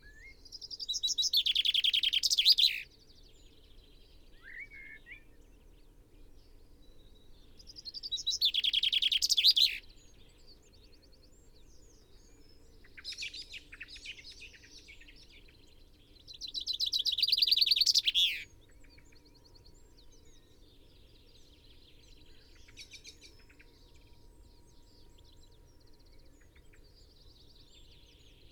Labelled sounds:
Common Chaffinch (Fringilla coelebs)
- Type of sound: song